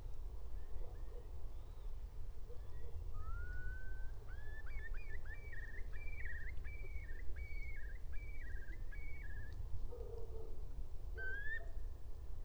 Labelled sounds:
Eurasian Curlew (Numenius arquata)
- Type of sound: call, Canine
- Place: Tacumshin Lake (East End), County Wexford, Ireland
- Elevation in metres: 0
- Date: 2023-01-20 19:30